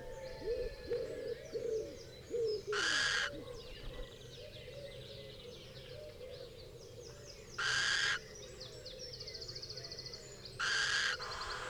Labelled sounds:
Little Owl (Athene noctua)
- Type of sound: call